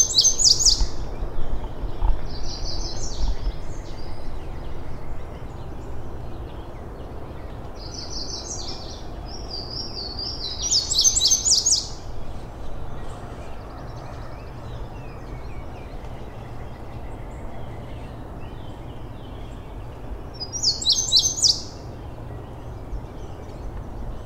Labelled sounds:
Indigo Bunting (Passerina cyanea)
- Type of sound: song